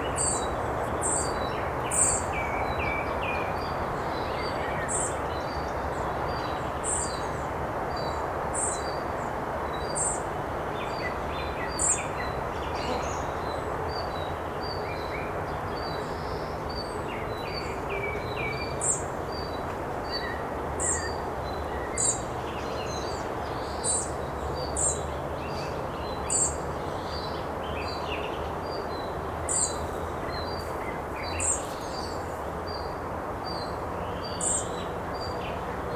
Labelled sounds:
Spotted Flycatcher (Muscicapa striata)
- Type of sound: begging call